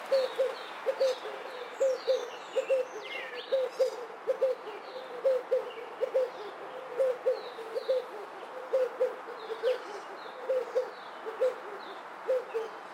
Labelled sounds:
Red-eyed Dove (Streptopelia semitorquata)
- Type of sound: call
- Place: Cape Town, Cape Town, Western Cape, South Africa
- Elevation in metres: 30
- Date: 2019-04-07 07:00
- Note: Red-eyed Dove calling from a large tree in the early morning in a busy suburb in autumn